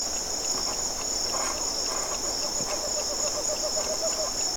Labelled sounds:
Tropical Screech Owl (Megascops choliba)
- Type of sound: song
- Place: Guaniamo area, Bolivar, Venezuela
- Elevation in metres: 100
- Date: 1990-12-28
- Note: ID certainty 95%. (Archiv. tape 1 side B track 14 seq. A)